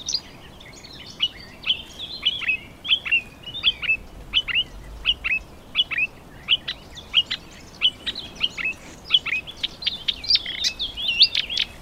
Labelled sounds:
Marsh Warbler (Acrocephalus palustris)
- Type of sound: song